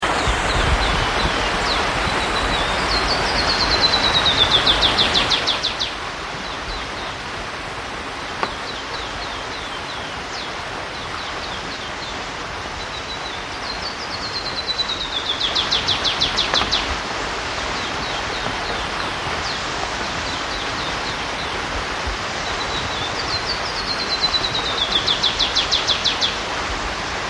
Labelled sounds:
Buff-rumped Warbler (Myiothlypis fulvicauda)
- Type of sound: call, song
- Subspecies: semicervina
- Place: Esmeraldas: Mache-Chindul Hills: Estación Biológica Jatun Sacha Bilsa, Ecuador
- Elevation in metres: 550
- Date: 1999-10-20 08:30
- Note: antswarm